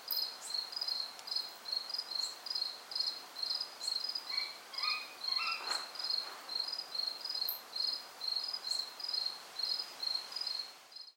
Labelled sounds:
Tawny Owl (Strix aluco)
- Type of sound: call